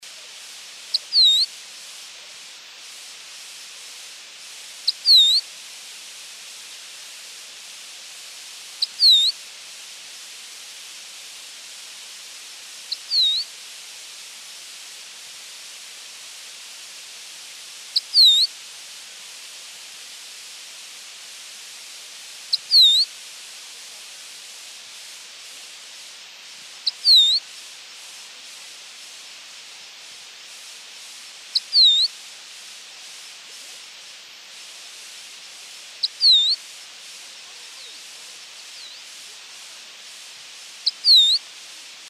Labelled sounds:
Spot-tailed Nightjar (Hydropsalis maculicaudus)
- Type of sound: song
- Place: Rio Araguaia, Parque Estadual do Cantão, Pium, Tocantins, Brazil
- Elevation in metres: 160
- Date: 1999-09-20 19:45
- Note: DCB 279-4, individual different from that in XC 668766